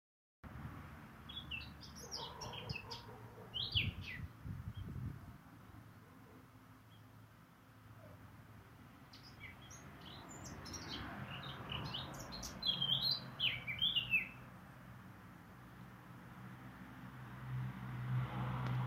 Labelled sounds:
Eurasian Blackcap (Sylvia atricapilla)
- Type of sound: song
- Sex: male
- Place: Castel Focognano (Rassina), Provincia di Arezzo, Toscana, Italy
- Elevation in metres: 300
- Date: 2021-02-25 16:00